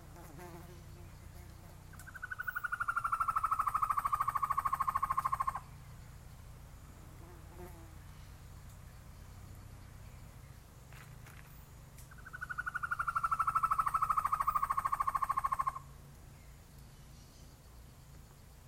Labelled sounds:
Masked Antpitta (Hylopezus auricularis)
- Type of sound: song